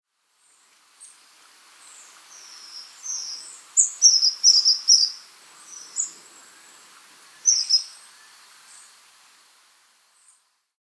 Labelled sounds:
Long-tailed Tit (Aegithalos caudatus)
- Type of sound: alarm call
- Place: Naturpark Stromberg-Heuchelberg, Baden-Württemberg, Germany
- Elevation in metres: 340
- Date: 2014-08-03
- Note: Late morning in mixed forest